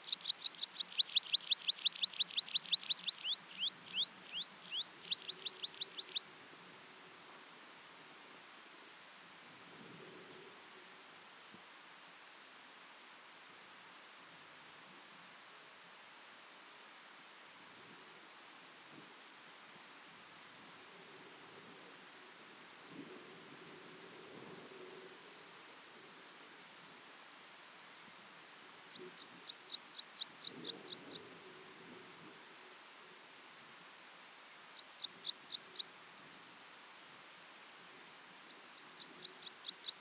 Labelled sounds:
Water Pipit (Anthus spinoletta)
- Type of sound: song